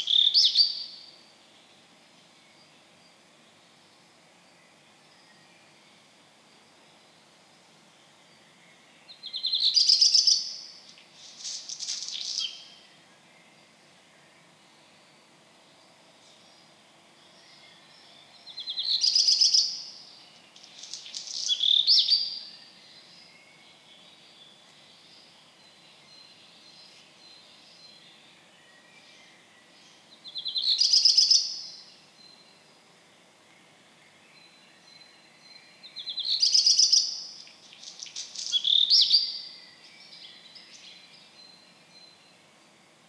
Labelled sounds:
Black Redstart (Phoenicurus ochruros)
- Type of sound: nocturnal flight call